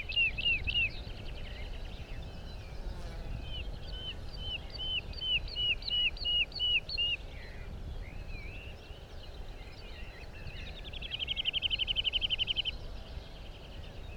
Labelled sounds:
Woodlark (Lullula arborea)
- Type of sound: song